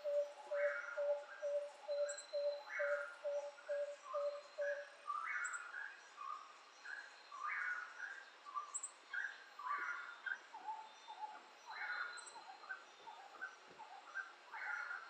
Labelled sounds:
Tawny-bellied Screech Owl (Megascops watsonii)
- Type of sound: song